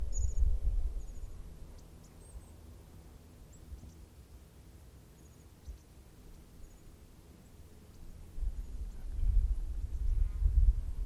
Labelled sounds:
American Bushtit (Psaltriparus minimus)
- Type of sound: call
- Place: Collegiate Peak Overlook, Chaffee County, Colorado, United States
- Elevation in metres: 2500
- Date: 2016-04-07 14:00
- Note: Two Bushtits were seen in a Juniper tree about 15 feet away. They were actively moving around the inside of the tree